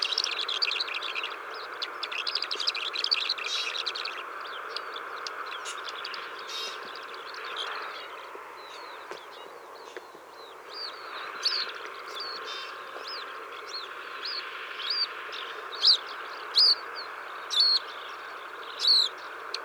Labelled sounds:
Mediterranean Short-toed Lark (Alaudala rufescens)
- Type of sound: song